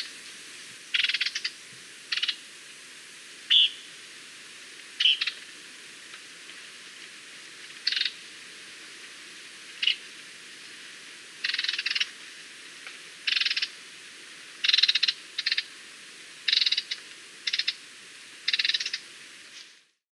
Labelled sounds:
White-breasted Wood Wren (Henicorhina leucosticta)
- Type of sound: call